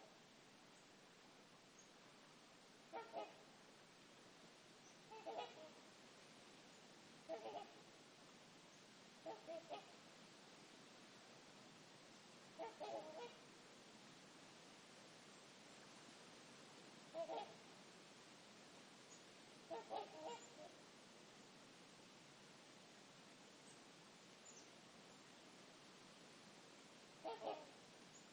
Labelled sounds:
Trumpeter Swan (Cygnus buccinator)
- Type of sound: call